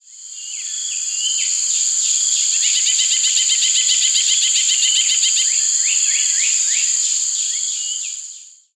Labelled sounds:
Pied Triller (Lalage nigra)
- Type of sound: song
- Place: Aft W'Lands Rd (near Singapore), Singapore
- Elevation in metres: 20
- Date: 2020-03-21 09:00